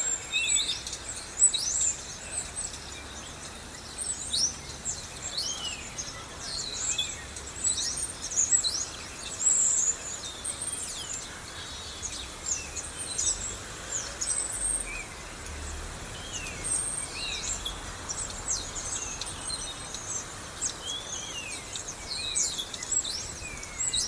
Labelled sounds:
Spotless Starling (Sturnus unicolor)
- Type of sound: song